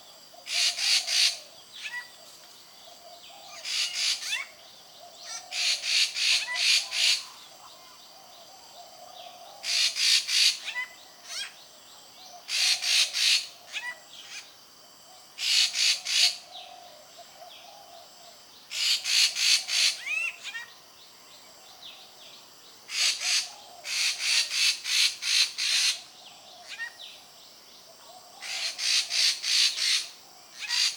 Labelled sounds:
Racket-tailed Treepie (Crypsirina temia)
- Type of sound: call